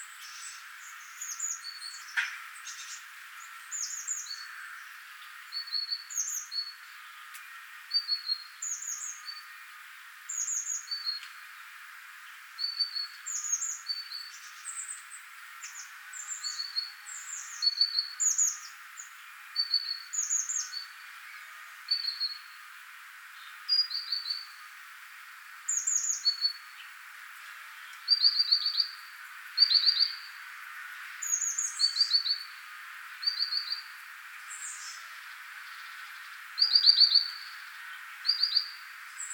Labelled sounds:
Great Tit (Parus major)
- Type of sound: call